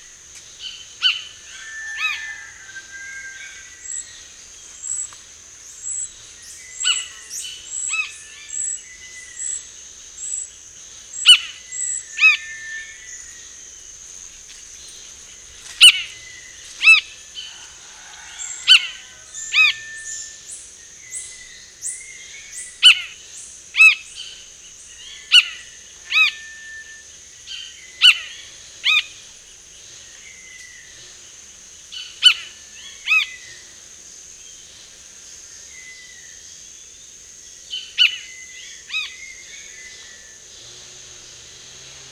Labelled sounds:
Plain-crowned Spinetail (Synallaxis gujanensis)
- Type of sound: song